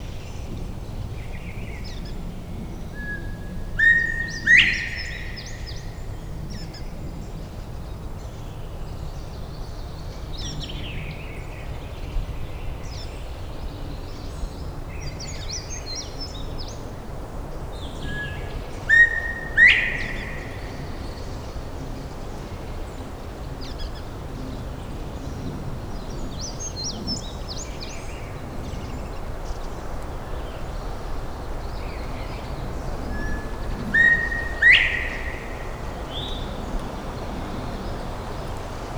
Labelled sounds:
Northern Bobwhite (Colinus virginianus)
- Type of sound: song
- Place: Waverly, Sussex County, Virginia, United States
- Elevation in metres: 40
- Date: 2023-07-03 08:00